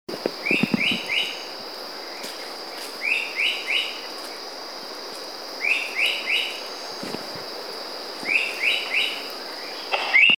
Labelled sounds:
Dusky Long-tailed Cuckoo (Cercococcyx mechowi)
- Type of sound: song
- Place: Kinkiizi, Kanungu, Western Region, Uganda
- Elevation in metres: 1500
- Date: 2015-07-16 18:23